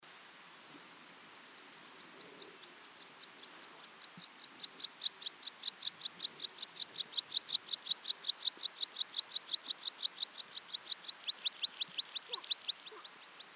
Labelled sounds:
Water Pipit (Anthus spinoletta)
- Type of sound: song
- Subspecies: spinoletta
- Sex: male
- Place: Lutowiska, Bieszczady County, Podkarpackie Voivodeship, Poland
- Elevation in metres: 1200
- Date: 2013-05-30 19:30
- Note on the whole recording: male mostly in the flight displays, usual syllables, 2-3 males can be heard in the background, and alarming female